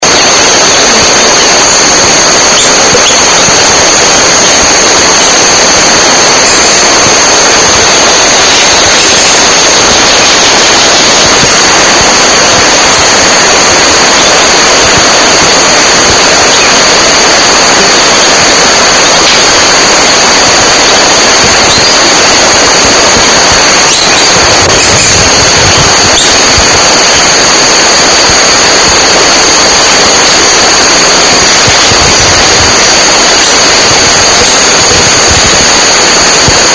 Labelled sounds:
Slaty-capped Flycatcher (Leptopogon superciliaris)
- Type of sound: call
- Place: Rio Claro, Doradal, Antioquia, Colombia
- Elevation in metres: 1500
- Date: 2009-07-04 09:00